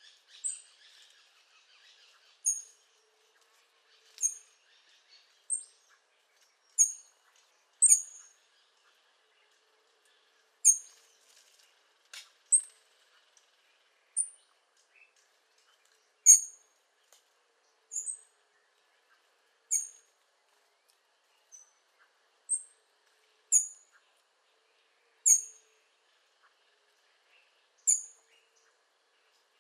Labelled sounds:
Cinnamon-bellied Saltator (Saltator grandis)
- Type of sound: call